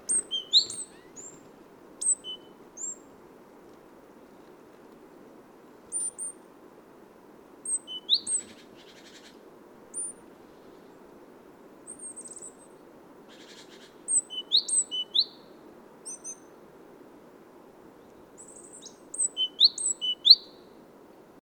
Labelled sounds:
Great Tit (Parus major)
- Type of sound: call